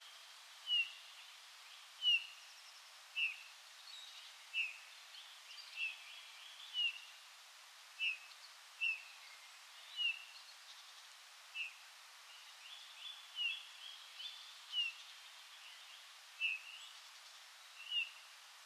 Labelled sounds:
Eurasian Bullfinch (Pyrrhula pyrrhula)
- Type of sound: song
- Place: Netherlands Ambt Delden, Hof van Twente, Overijssel, Netherlands
- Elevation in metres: 20
- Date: 2012-03-16 10:00